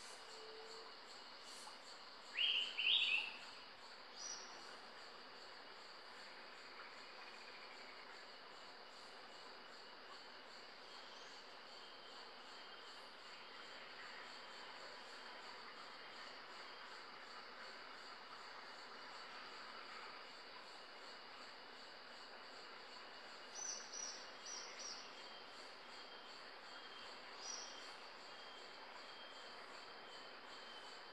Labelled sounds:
Araripe Manakin (Antilophia bokermanni)
- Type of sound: song